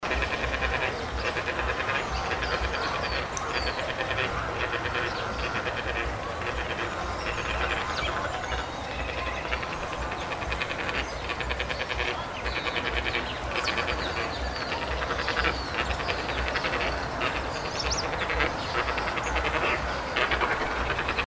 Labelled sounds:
Marabou Stork (Leptoptilos crumenifer)
- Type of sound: begging call
- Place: Awassa, Sidama, Southern Nations, Nationalities, and People's Region, Ethiopia
- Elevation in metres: 1700
- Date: 2015-01-19 15:31
- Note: Colony, with large chicks, not yet able to fly